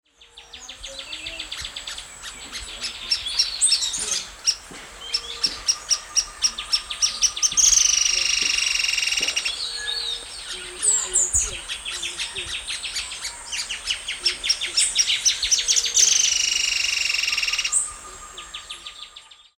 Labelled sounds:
Streak-headed Woodcreeper (Lepidocolaptes souleyetii)
- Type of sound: song
- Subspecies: esmeraldae
- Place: Esmeraldas: Playa de Oro, village and vicinity, Río Santiago, Ecuador
- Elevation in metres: 60